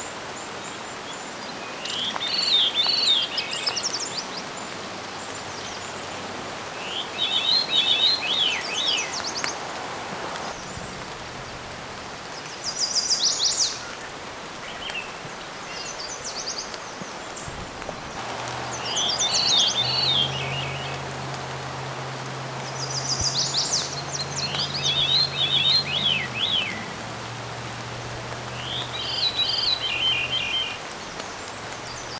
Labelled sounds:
Veery (Catharus fuscescens)